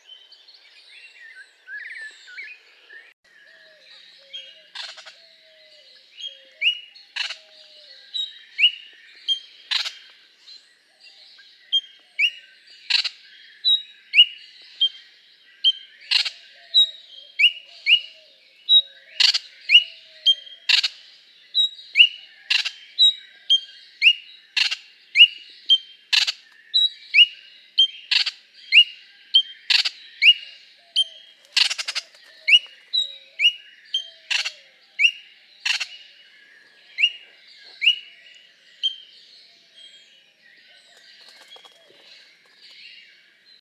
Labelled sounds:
Streak-backed Oriole (Icterus pustulatus)
- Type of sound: dawn song